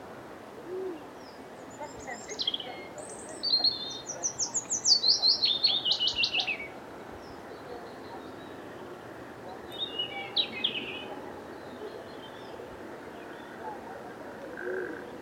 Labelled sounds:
Eurasian Eagle-Owl (Bubo bubo)
- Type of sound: song
- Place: Kalmthout, Antwerp, Flanders, Belgium
- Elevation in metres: 20
- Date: 2020-04-10 00:00